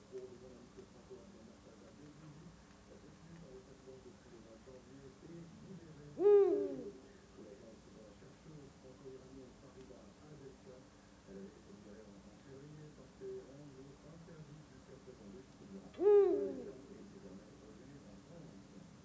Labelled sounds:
Eurasian Eagle-Owl (Bubo bubo)
- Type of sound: song